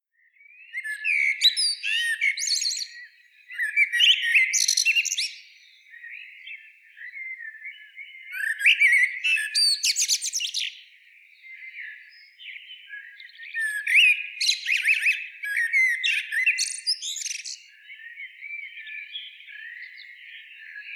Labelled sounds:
Common Blackbird (Turdus merula)
- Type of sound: song
- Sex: male
- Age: adult
- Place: Essen-Werden, Ruhrgebiet, Nordrhein-Westfalen, Germany
- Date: 2017-06-11 04:22
- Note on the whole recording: NJ16